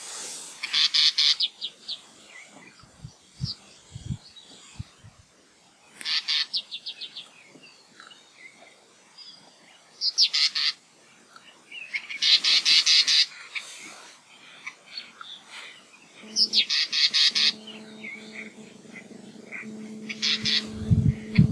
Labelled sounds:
Southern Black Tit (Melaniparus niger)
- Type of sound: call
- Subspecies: xanthostomus
- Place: Mabusa, Nkangala, Mpumalanga, South Africa
- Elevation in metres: 1300
- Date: 2014-10-19 09:40